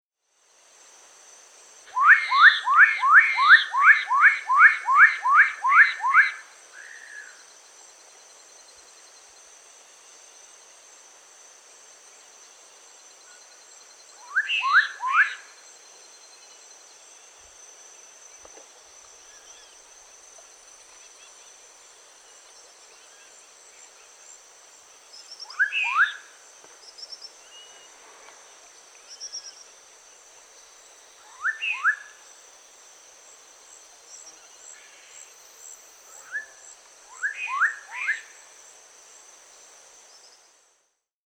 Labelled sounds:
Black-capped Donacobius (Donacobius atricapilla)